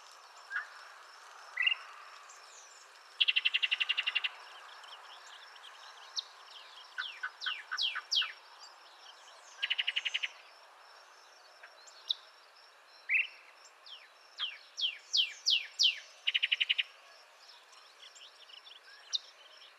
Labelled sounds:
Yellow-breasted Chat (Icteria virens)
- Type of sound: song